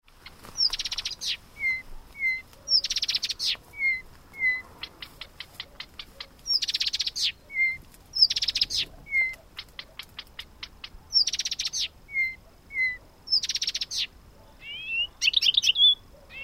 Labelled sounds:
Blyth's Reed Warbler (Acrocephalus dumetorum)
- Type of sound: song
- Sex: male
- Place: Działdowo (near Kurki), działdowski, warmińsko-mazurskie, Poland
- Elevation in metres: 140
- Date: 2018-06-08 00:30
- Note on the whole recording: The same individual XC419064